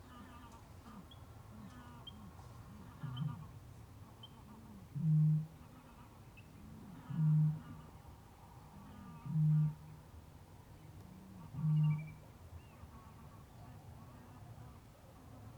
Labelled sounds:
Eurasian Bittern (Botaurus stellaris)
- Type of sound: song
- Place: Gmina Osieczna (near Wojnowice), leszczyński, Wielkopolskie, Poland
- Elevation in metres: 70
- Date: 2021-03-25 17:52
- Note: Reed bed at lake (57 ha). Recorder Zoom H1n. No edit